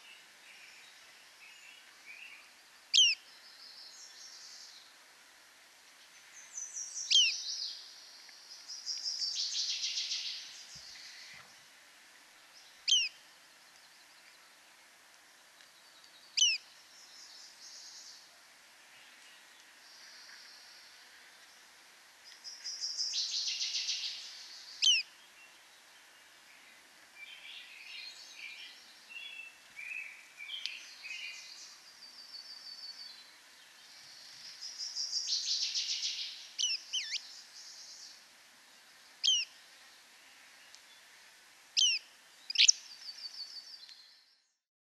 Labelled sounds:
Hammond's Flycatcher (Empidonax hammondii)
- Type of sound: song